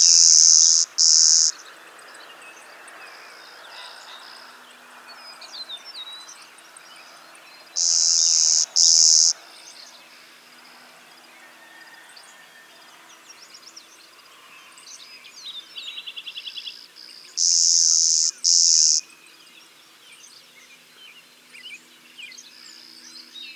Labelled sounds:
Clay-colored Sparrow (Spizella pallida)
- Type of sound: song